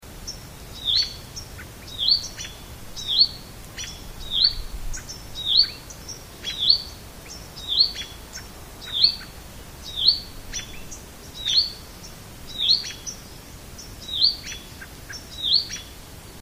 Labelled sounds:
Hutton's Vireo (Vireo huttoni)
- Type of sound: song
- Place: Victoria powerlines, Saanich, British Columbia, Canada
- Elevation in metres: 60
- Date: 2015-06-27 07:21